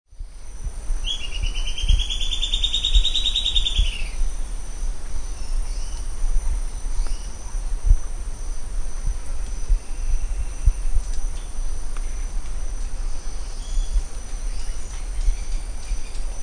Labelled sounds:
Silvered Antbird (Sclateria naevia)
- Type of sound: song
- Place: ARCC, Madre de Dios, Peru
- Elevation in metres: 250
- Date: 2010-11-05 09:55